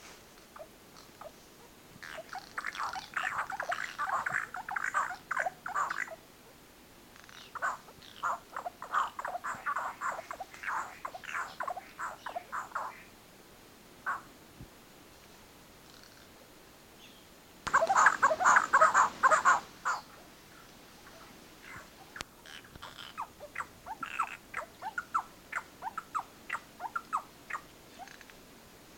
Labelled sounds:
Bicolored Wren (Campylorhynchus griseus)
- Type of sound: song